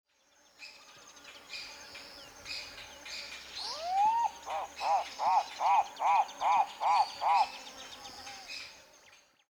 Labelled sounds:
White-crested Turaco (Tauraco leucolophus)
- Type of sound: call
- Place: Kachemkot River, West Pokot County, Kenya
- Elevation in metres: 1400
- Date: 2018-11-09 08:10